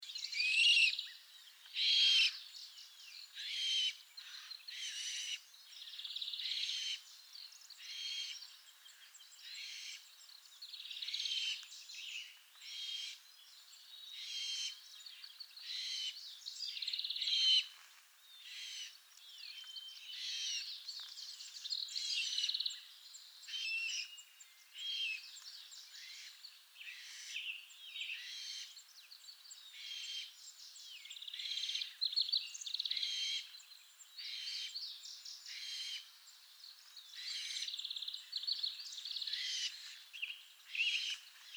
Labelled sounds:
Hepatic Tanager (Piranga hepatica)
- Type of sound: begging call
- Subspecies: hepatica
- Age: juvenile
- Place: West Turkey Creek, Chiricahua Mtns, Cochise County, Arizona, United States
- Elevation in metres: 1900
- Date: 2020-07-01 09:33
- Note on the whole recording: two recently-fledged juveniles, still striped on the chest, traveling with at least the adult male; several intervals shortened